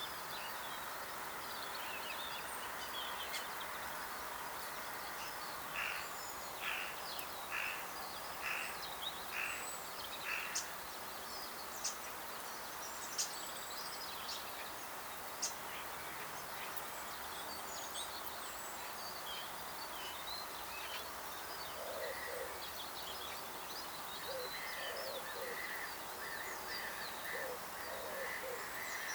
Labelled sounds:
Common Starling (Sturnus vulgaris)